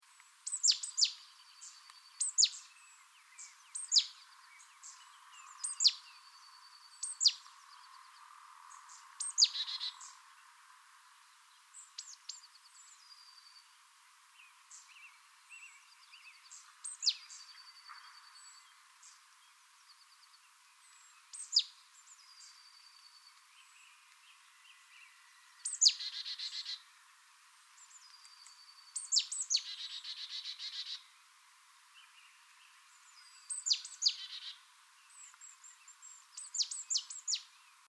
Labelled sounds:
Marsh Tit (Poecile palustris)
- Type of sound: call
- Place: Naturpark Stromberg-Heuchelberg, Baden-Württemberg, Germany
- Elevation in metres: 380
- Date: 2014-03-08
- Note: Afternoon